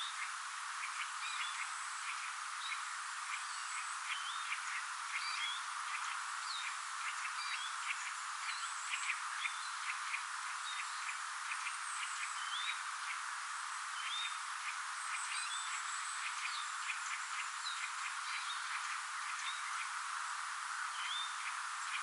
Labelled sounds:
Eurasian Nuthatch (Sitta europaea)
- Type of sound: alarm call